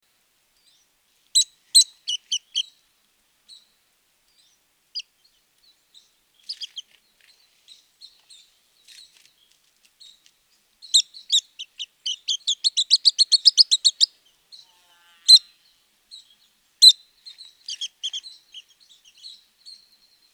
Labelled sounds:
Orange-banded Flycatcher (Nephelomyias lintoni)
- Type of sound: call, song
- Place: Acanama, Loja, Ecuador
- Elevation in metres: 3100
- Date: 2013-02-01 10:20
- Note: natural vocalizations; calls (and/or song?) from one of a trio of birds moving independently of a flock. The most common pattern of vocalizations were the single note calls that occasionally sped into the chatter audible later in this cut. These birds were moving through the canopy and subcanopy of fairly short forest not far below treeline